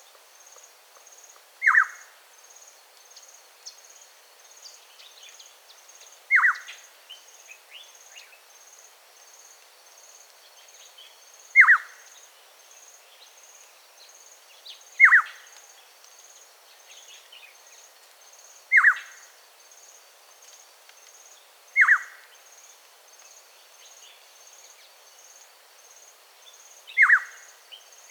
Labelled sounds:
Yellow-crowned Gonolek (Laniarius barbarus)
- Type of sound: song